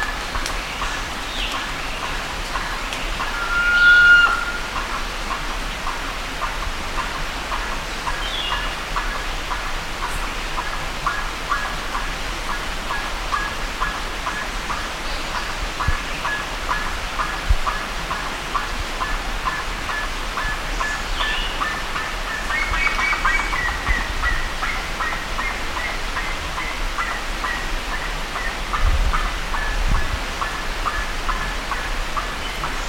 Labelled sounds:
Cauca Guan (Penelope perspicax)